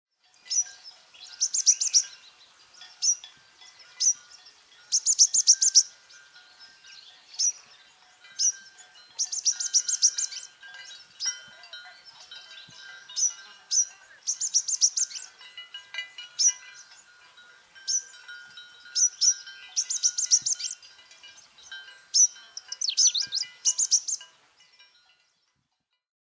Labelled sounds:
Chinese Beautiful Rosefinch (Carpodacus davidianus)
- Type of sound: call, song
- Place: Dong Lingshan (东灵山), Beijing, China
- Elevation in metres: 1900
- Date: 2020-07-04 10:00